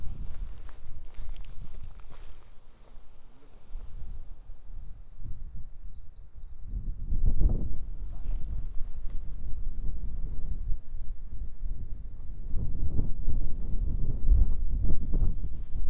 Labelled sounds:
Cyprus Wheatear (Oenanthe cypriaca)
- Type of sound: song
- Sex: male
- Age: adult
- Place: Peyia, Paphos, Cyprus
- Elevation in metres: 10
- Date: 2023-04-02 18:00